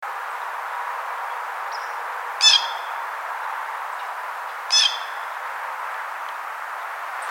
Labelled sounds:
Blue Jay (Cyanocitta cristata)
- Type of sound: call
- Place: Valley Forge National Historical Park, Montgomery County, Pennsylvania, United States
- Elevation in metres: 60
- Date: 2019-11-18 13:03